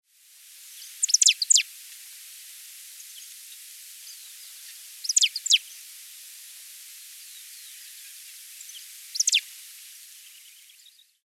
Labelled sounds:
Patagonian Yellow Finch (Sicalis lebruni)
- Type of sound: song
- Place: Laguna Verde, Magallanes, XII Region, Chile
- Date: 2005-11-15